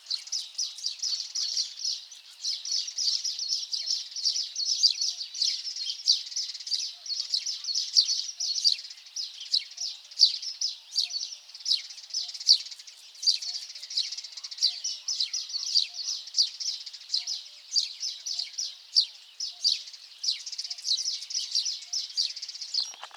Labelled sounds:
Spanish Sparrow (Passer hispaniolensis)